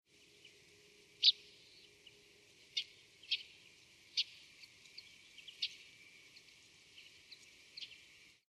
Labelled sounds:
Eurasian Tree Sparrow (Passer montanus)
- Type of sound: flight call
- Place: Achterhaven Zeebrugge, West-Vlaanderen, Belgium
- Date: 2007-10-14 11:05